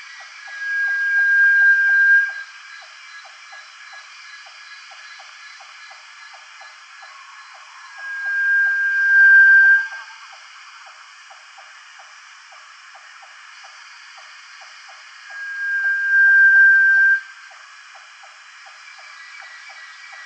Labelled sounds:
Rail-babbler (Eupetes macrocerus)
- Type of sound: song